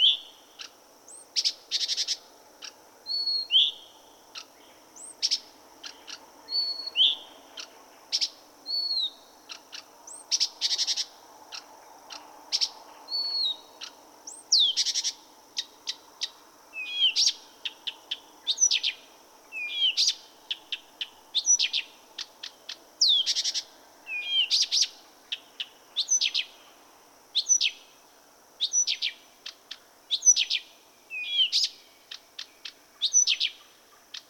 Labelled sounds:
Blyth's Reed Warbler (Acrocephalus dumetorum)